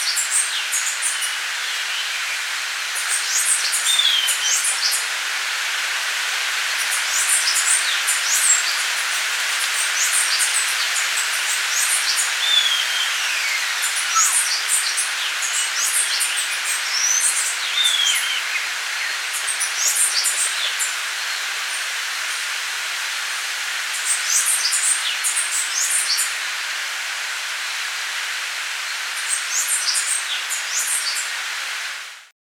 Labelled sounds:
Euler's Flycatcher (Lathrotriccus euleri)
- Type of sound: call